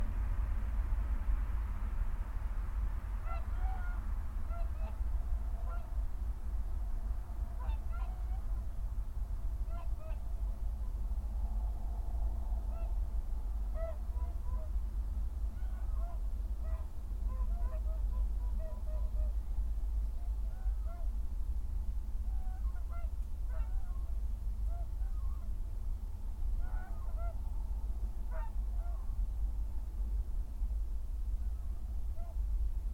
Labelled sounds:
Whooper Swan (Cygnus cygnus)
- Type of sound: nocturnal flight call
- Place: Great Britain, North Yorkshire, England, United Kingdom
- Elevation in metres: 30
- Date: 2020-10-24 22:30